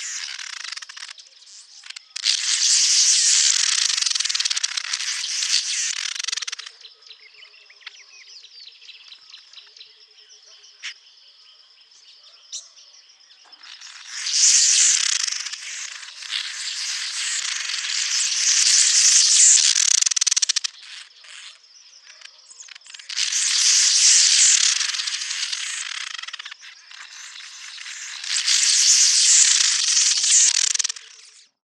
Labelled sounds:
Chestnut Weaver (Ploceus rubiginosus)
- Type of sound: song